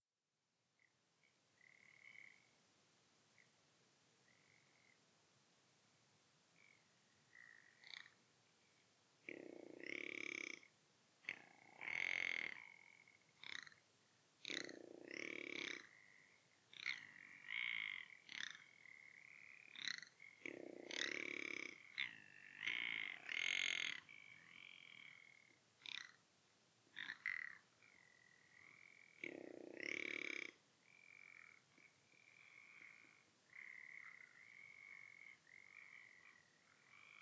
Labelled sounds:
Rock Ptarmigan (Lagopus muta)
- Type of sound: call, song
- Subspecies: nelsoni
- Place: Yukon, Unorganized, Yukon, Yukon Territory, Canada
- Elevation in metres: 1600
- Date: 2018-06-13 02:15
- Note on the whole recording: Appears to be vocalizations associated with 'parallel walking' ritualized agonistic interaction between territorial males